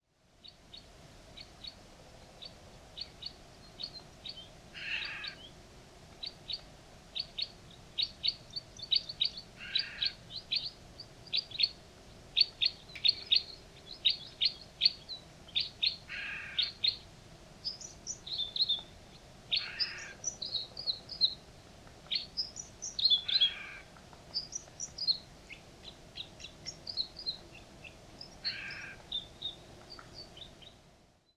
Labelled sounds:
Red Crossbill (Loxia curvirostra)
- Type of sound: flight call, song
- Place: Bullmark, Umeå Municipality, Västerbotten County, Sweden
- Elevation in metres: 70
- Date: 2024-03-07 09:00
- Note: SNR 44dB (ISO/ITU). Call type N4/C